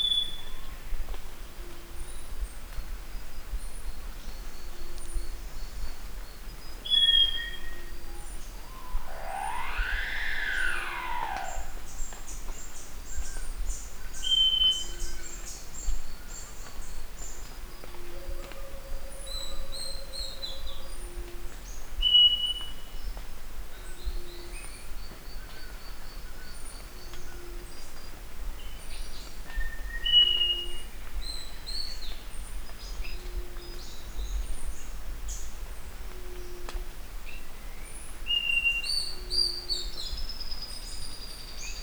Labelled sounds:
Southern Nightingale-Wren (Microcerculus marginatus)
- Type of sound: song